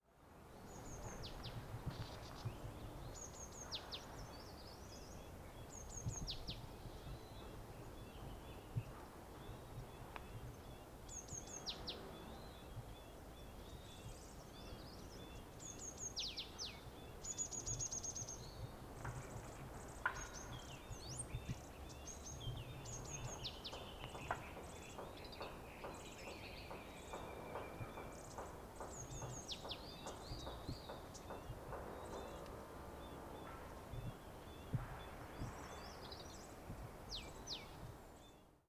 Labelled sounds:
Green-backed Tit (Parus monticolus)
- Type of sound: call
- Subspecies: legendrei
- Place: Road above Da Tien restaurant, Vietnam
- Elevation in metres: 1400
- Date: 2019-12-31 07:00